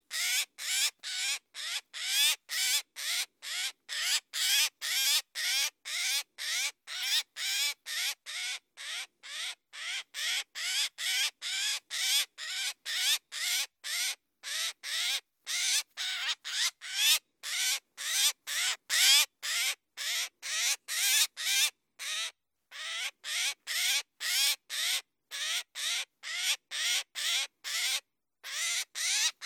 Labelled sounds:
Eurasian Jay (Garrulus glandarius)
- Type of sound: alarm call
- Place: Neretas pagasts, Nereta Municipality, Latvia
- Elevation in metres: 100
- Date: 2017-12-30 12:48